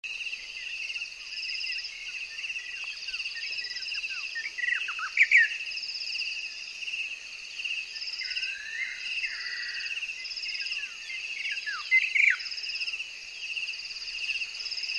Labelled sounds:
White-browed Robin-Chat (Cossypha heuglini)
- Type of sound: duet, song
- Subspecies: heuglini
- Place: Lake Mburo National Park, Kiruhura, Western Region, Uganda
- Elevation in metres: 1330
- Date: 2015-09-11 06:23